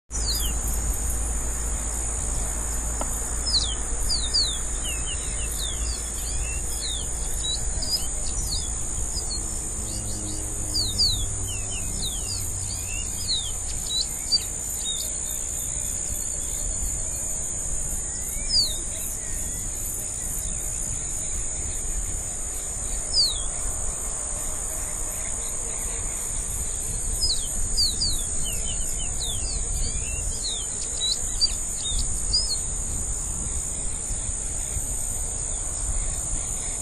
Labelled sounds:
Marsh Seedeater (Sporophila palustris)
- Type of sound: song
- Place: Cebollatí - Rocha, Uruguay
- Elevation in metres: 10
- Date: 2017-02-20 10:30